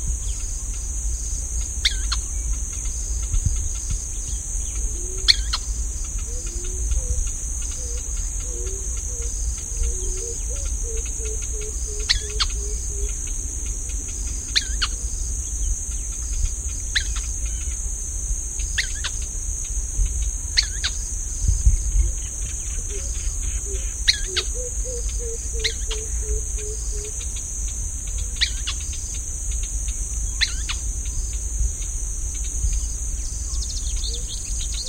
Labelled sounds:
White-browed Crake (Poliolimnas cinereus)
- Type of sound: call